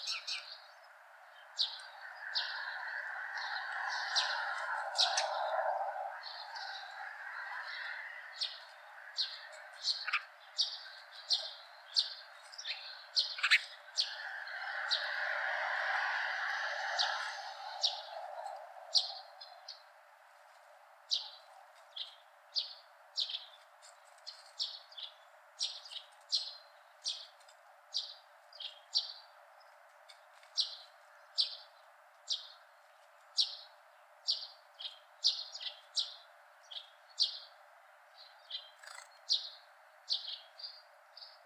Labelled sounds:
Eurasian Tree Sparrow (Passer montanus)